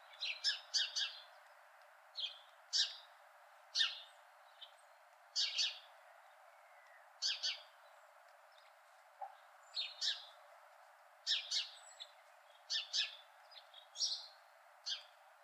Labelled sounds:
Eurasian Tree Sparrow (Passer montanus)